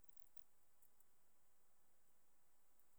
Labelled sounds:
Single-spined Bright Bush-cricket (Poecilimon unispinosus)
- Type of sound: calling song
- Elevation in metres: 80
- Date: 2018-06-08 19:21